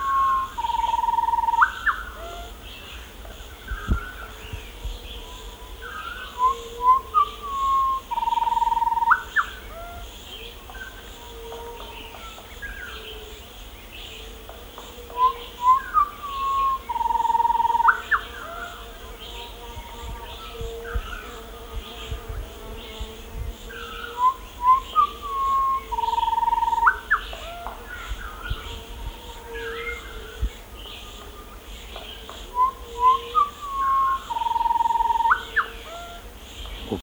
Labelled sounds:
Rufous-and-white Wren (Thryophilus rufalbus)
- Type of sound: song